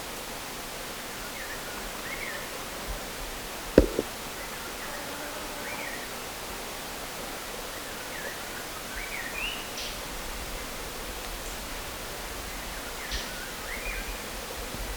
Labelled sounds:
African Hill Babbler (Sylvia abyssinica)
- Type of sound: song